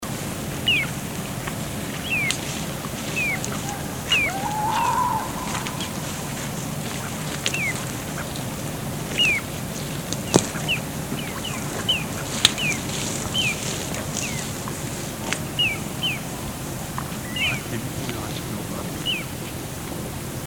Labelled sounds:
Little Ringed Plover (Charadrius dubius)
- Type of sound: call
- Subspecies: curonicus
- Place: Oulu, Finland
- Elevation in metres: 0
- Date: 1982-06-27
- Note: Ref. tape A 325-333